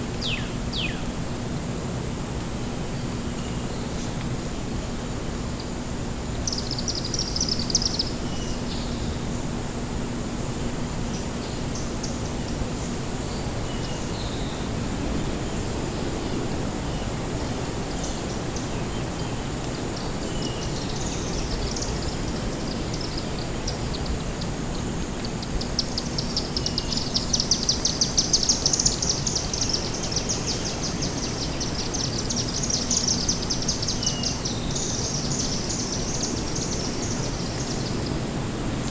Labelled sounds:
Chimney Swift (Chaetura pelagica)
- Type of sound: call